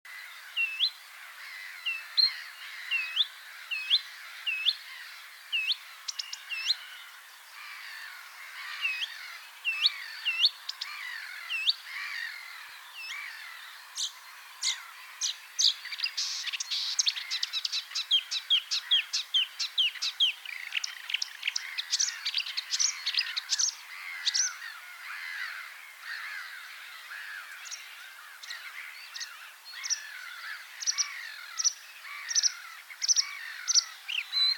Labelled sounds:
Marsh Warbler (Acrocephalus palustris)
- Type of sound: song
- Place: Viurilanlahti, Salo, Finland
- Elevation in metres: 0
- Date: 2007-06-26